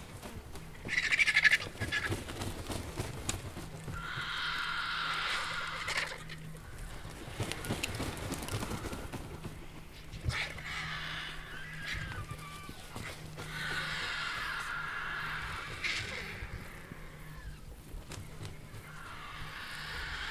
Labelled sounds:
Griffon Vulture (Gyps fulvus)
- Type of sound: call